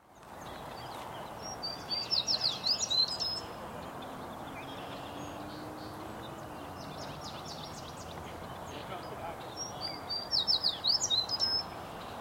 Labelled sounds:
American Tree Sparrow (Spizelloides arborea)
- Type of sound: song
- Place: Peterborough, Peterborough County, Ontario, Canada
- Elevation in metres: 220
- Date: 2015-04-18 08:00
- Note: Added to collection because best recording I have of American Tree Sparrow singing. Think I saw but not positive. In thicket in between houses and trail in an urban greenway. Too bad song was cut short by joggers who can be heard on unaltered recording